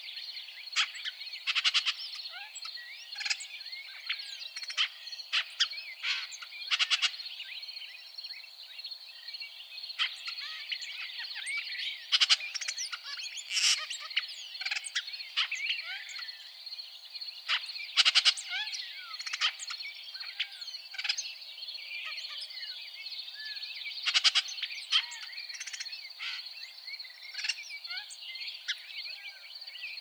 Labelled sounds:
Bullock's Oriole (Icterus bullockii)